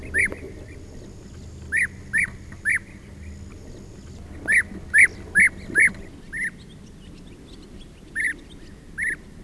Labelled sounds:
European Bee-eater (Merops apiaster)
- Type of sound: flight call
- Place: Lago di Perotto, Magliano in Toscana, Grosseto, Italy
- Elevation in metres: 80
- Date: 2007-08-13 07:00